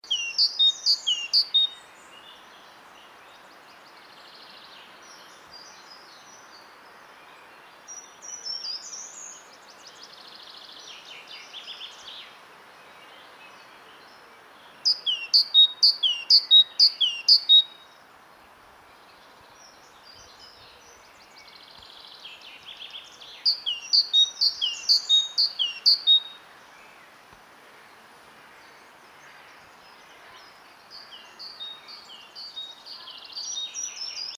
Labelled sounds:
Great Tit (Parus major)
- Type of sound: song
- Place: D, NW, LEV, Opladen. Imbacher Weg, Garten und Gartenbrachen, Germany
- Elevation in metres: 80
- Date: 2019-04-17 12:55
- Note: This individual with its distinctive call ist present in the garden for at least the third springtime